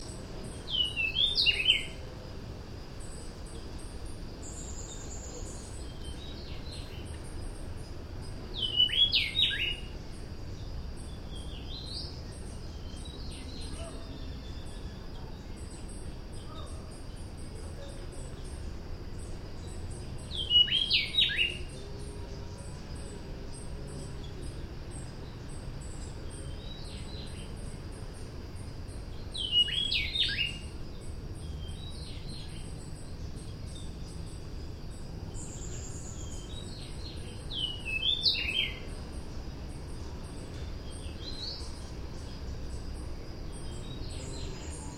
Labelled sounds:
Spot-breasted Wren (Pheugopedius maculipectus)
- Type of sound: song
- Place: Cerro San Juan, Ixtaczoquitlan Veracruz., Mexico
- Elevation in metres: 1000
- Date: 2015-07-18 09:30
- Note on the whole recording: mas de 10 cantos y duets